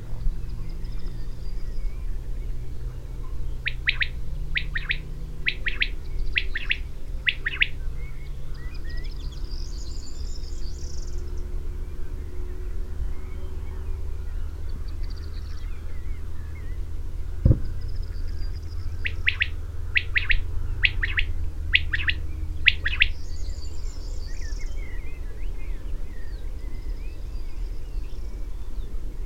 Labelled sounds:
Common Quail (Coturnix coturnix)
- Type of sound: call